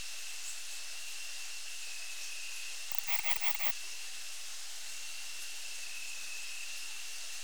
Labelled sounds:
Akarnanika Greek Bush-cricket (Parnassiana nigromarginata)
- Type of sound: calling song
- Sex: male
- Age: adult
- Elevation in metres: 1400
- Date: 2011-08-12
- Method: studio recording
- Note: original filename: PANI1101.wav, Dateireihenfolge 01,02,k1,03,04; Tier in großem Drosophilaglas, Mikro darüber; nachts